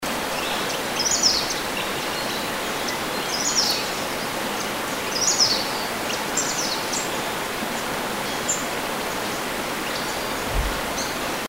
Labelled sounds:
Ashy-throated Warbler (Phylloscopus maculipennis)
- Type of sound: song
- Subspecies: virens
- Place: Cheer Pheasant overlook, Pangot, Uttarakhand, India
- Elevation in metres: 2200
- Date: 2011-03-02
- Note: Distant bird captured in the gulley below me in mixed forest